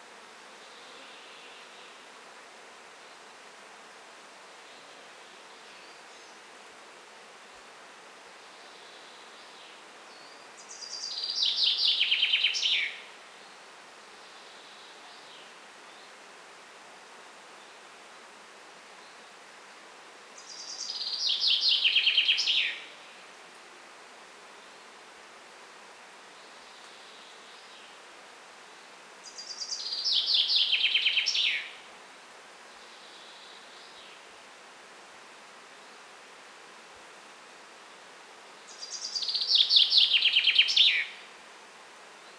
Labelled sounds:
Common Chaffinch (Fringilla coelebs)
- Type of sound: song